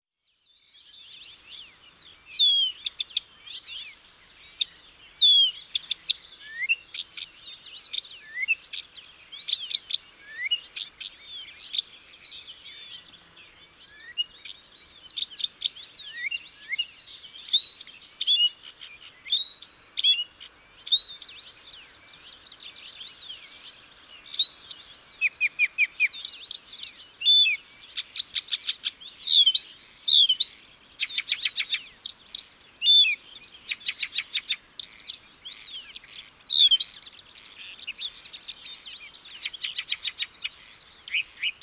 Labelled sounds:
Blyth's Reed Warbler (Acrocephalus dumetorum)
- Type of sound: song
- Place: Ilomantsi, Joensuu, North Karelia, Finland
- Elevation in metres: 170
- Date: 2009-06-01 05:30